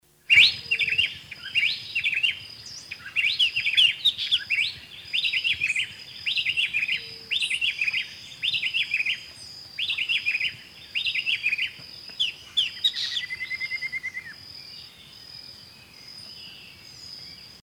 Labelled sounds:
Grey-breasted Wood Wren (Henicorhina leucophrys)
- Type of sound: song
- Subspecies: bangsi
- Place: Magdalena: San Lorenzo ridge, Sierra Nevada de Santa Marta, Colombia
- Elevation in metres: 1375
- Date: 2007-02-24 07:10